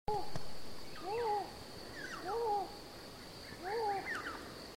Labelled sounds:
Comoros Blue Pigeon (Alectroenas sganzini)
- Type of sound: call
- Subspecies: sganzini
- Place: Mt Karthala, Comoros
- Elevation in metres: 2300
- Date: 2014-12-06 16:30
- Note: Calling in forest near fruiting trees